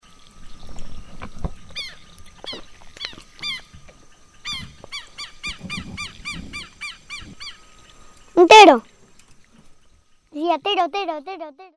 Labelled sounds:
Southern Lapwing (Vanellus chilensis)
- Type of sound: call
- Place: Estancia San Alonso (CLT), Ibera, Corrientes, Argentina
- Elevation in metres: 50
- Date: 2012-01-13